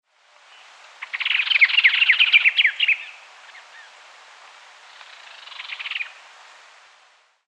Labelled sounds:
White-rumped Tanager (Cypsnagra hirundinacea)
- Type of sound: song
- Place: Laguna Blanca, San Pedro, Paraguay
- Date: 2000-06-11